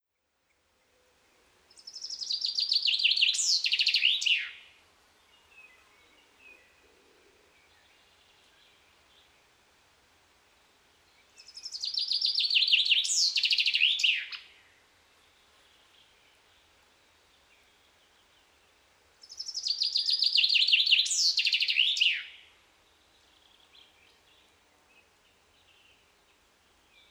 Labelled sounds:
Common Chaffinch (Fringilla coelebs)
- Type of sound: song
- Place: Överrödå, Umeå, Västerbottens län, Sweden
- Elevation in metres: 280
- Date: 2021-06-07 19:00